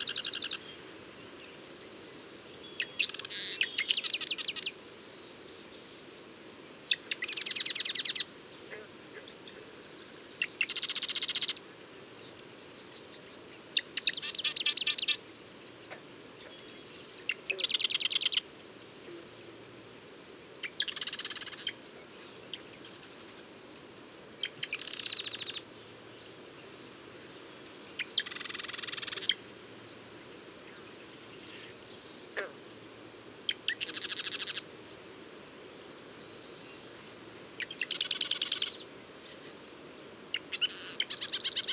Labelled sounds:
Marsh Wren (Cistothorus palustris)
- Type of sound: song